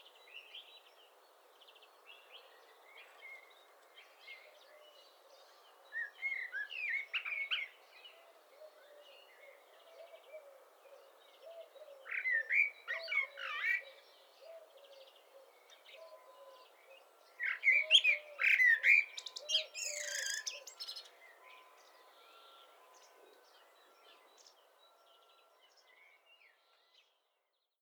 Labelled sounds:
Common Blackbird (Turdus merula)
- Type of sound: song